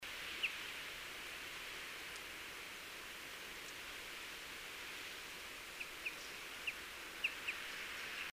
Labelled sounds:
Common Chaffinch (Fringilla coelebs)
- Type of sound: flight call
- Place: Dębowa Kłoda, Parczew County, Lublin Voivodeship, Poland
- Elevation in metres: 170
- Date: 2011-04-11 16:00